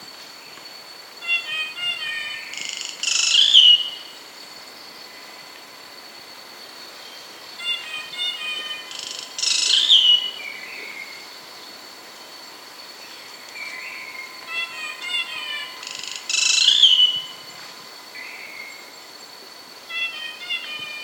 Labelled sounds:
Balicassiao (Dicrurus balicassius)
- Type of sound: imitation, song
- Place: Pagbilao, Quezon, Calabarzon, Philippines
- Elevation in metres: 170
- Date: 1985-04-14 10:30
- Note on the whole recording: One replying to song of Philippine Bulbul, in low stature forest on top of ridge